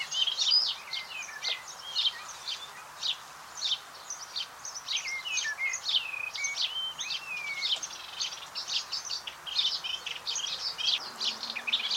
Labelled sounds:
Melodious Warbler (Hippolais polyglotta)
- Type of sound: song